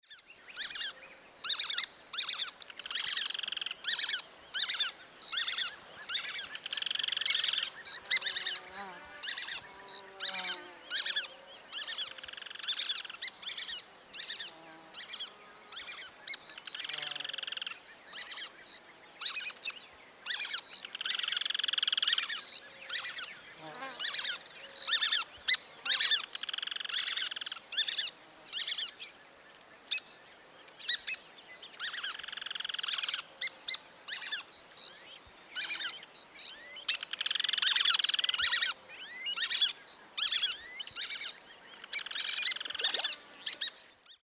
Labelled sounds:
Yellow-billed Tern (Sternula superciliaris)
- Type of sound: call
- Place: Awala-Yalimapo, digue, French Guiana
- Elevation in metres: 2
- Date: 2010-09-11